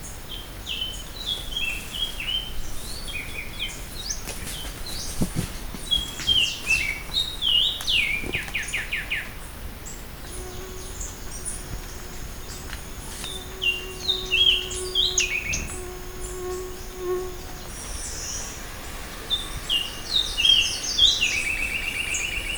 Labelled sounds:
Black-thighed Grosbeak (Pheucticus tibialis)
- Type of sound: song